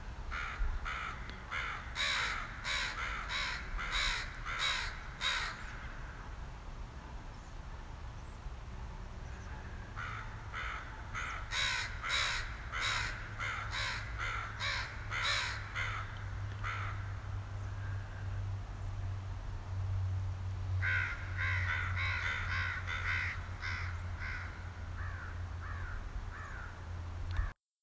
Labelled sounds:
American Crow (Corvus brachyrhynchos)
- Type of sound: call
- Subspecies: hesperis
- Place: Leavenworth, Chelan County, Washington, United States
- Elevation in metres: 360
- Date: 2017-09-24 10:00